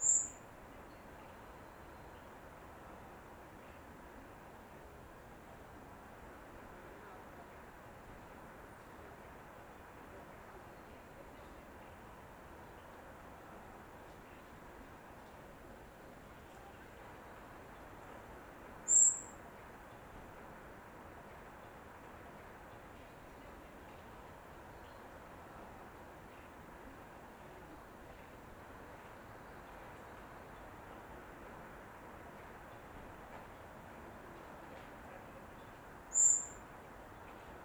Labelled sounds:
Grey-backed Thrush (Turdus hortulorum)
- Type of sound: call